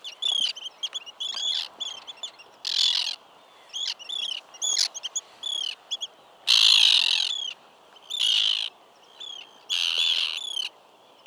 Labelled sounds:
Arctic Tern (Sterna paradisaea)
- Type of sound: alarm call, call, flight call
- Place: Rif, Iceland
- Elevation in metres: 10
- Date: 2018-07-17 18:00